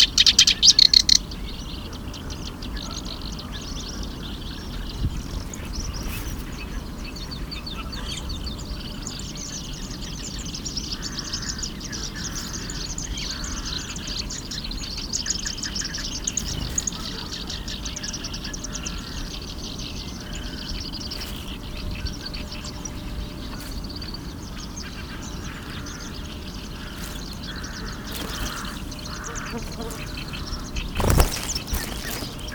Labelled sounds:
Black-browed Reed Warbler (Acrocephalus bistrigiceps)
- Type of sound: song